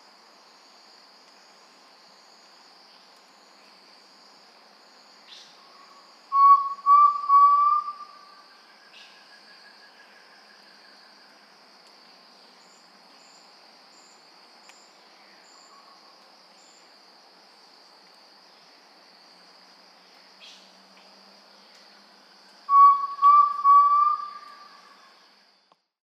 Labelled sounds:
Undulated Tinamou (Crypturellus undulatus)
- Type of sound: song